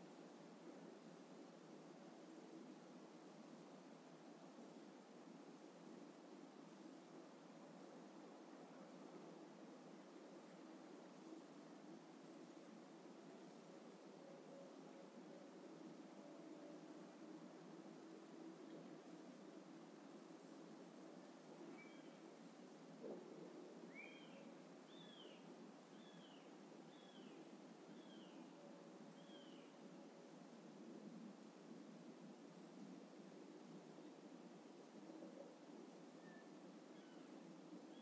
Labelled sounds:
Northern Goshawk (Accipiter gentilis)
- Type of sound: call